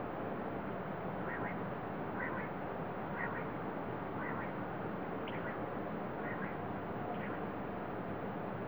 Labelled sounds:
Common Quail (Coturnix coturnix)
- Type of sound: nocturnal flight call
- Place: Châlons-en-Champagne, Marne, Grand Est, France
- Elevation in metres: 80
- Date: 2020-05-06 01:00